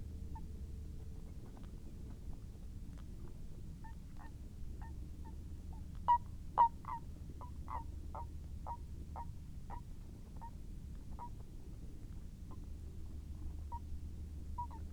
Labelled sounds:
Common Toad (Bufo bufo)
- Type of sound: advertisement call